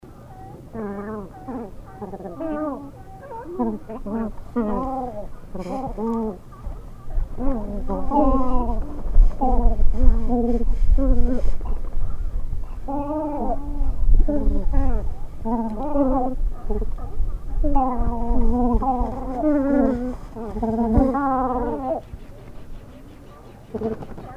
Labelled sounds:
Pelagic Cormorant (Urile pelagicus)
- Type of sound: call
- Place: Helliwell Park, Hornby Island, British Columbia, Canada
- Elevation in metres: 0
- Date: 2015-01-01 17:21
- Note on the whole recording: Vocalizations from ~40 birds arriving at night roost on cliffs at dusk, recorded from clifftop. Vocalizing birds were perched on cliffs. This is recording # 4 out of 4 recordings at this time and location. Many individuals can be heard arriving and departing the cliff site in earlier recordings near dusk, while the pace of arrivals and departures slows in later recordings. Near the end of this recording, the roosting birds are becoming less vocal, a trend which continued as dusk waned: the roosting birds were only giving occasional sounds in the 10 minutes following this recording. California Sea Lions in background